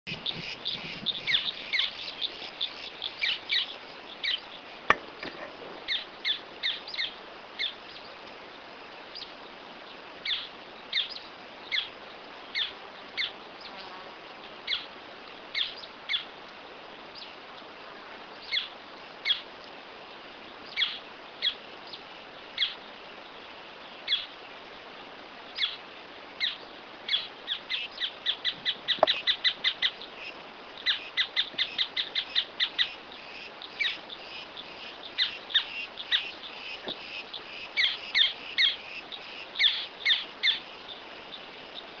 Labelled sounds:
Rusty-backed Antwren (Formicivora rufa)
- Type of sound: alarm call, call
- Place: São Domingos, State of Goiás, Brazil
- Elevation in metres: 776
- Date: 2014-08-19 09:00
- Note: Cerrado. After playback